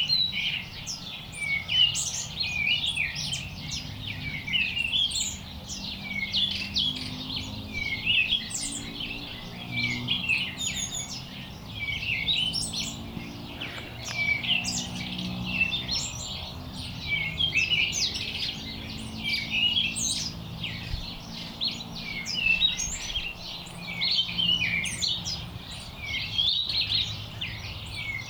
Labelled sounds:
Cape Robin-Chat (Cossypha caffra)